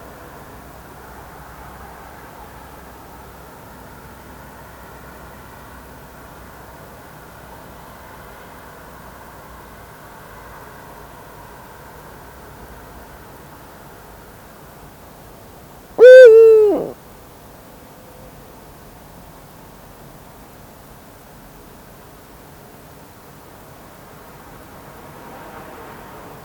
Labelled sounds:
Eurasian Eagle-Owl (Bubo bubo)
- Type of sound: song